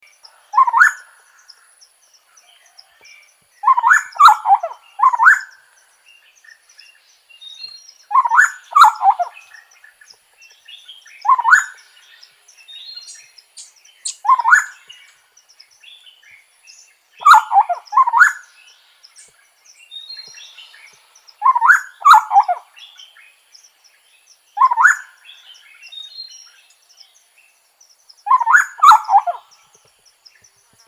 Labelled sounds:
Large Scimitar Babbler (Erythrogenys hypoleucos)
- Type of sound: song
- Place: Cát Tiên National Park, Vietnam
- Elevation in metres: 140
- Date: 2010-03-04